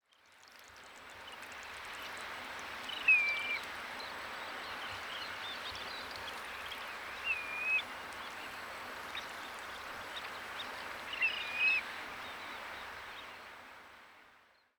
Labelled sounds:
Grey Plover (Pluvialis squatarola)
- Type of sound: call
- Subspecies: squatarola
- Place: Jiuduansha Wetland National Nature Reserve, Shanghai, China
- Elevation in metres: 0
- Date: 2023-09-07 18:27